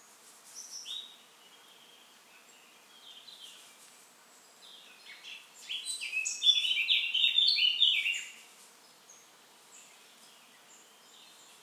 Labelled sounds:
Eurasian Blackcap (Sylvia atricapilla)
- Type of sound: song